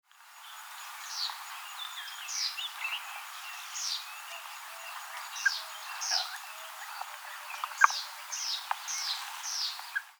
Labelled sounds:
Tawny-flanked Prinia (Prinia subflava)
- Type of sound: call
- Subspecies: melanorhyncha
- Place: Gwassi Hills (eastern foothills), Nyanza, Kenya
- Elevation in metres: 1300
- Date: 2017-03-26 10:00